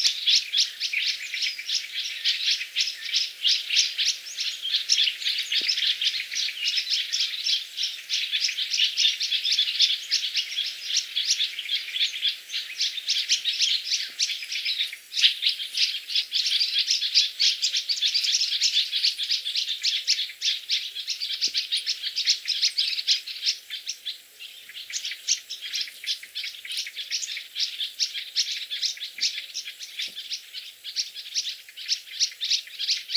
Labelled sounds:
Common Bulbul (Pycnonotus barbatus)